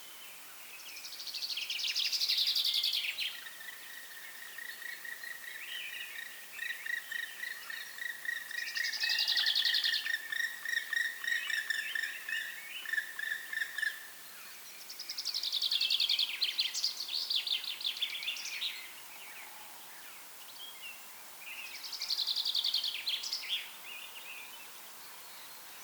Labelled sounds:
Black Woodpecker (Dryocopus martius)
- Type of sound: call, flight call
- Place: Grande-Rivière Château, Jura, Bourgogne-Franche-Comté, France
- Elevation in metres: 900
- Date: 2021-03-25 06:30